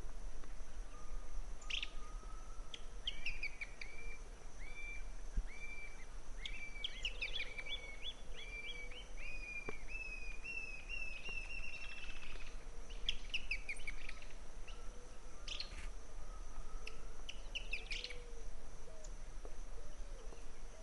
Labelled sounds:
Pearly-vented Tody-Tyrant (Hemitriccus margaritaceiventer)
- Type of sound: song